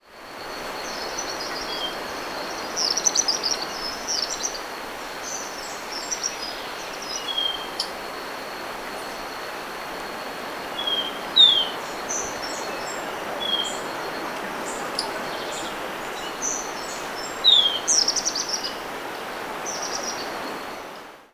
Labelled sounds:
Grey-rumped Swift (Chaetura cinereiventris)
- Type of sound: flight call
- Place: Finca Buenos Aires, Vereda Los Alpes, Recetor, Casanare, Colombia
- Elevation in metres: 1800
- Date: 2015-04-10 9:45